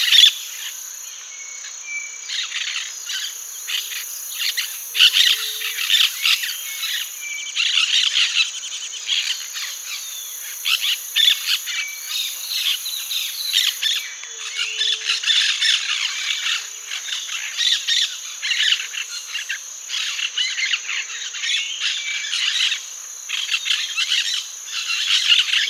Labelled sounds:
Orange-fronted Parakeet (Eupsittula canicularis)
- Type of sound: call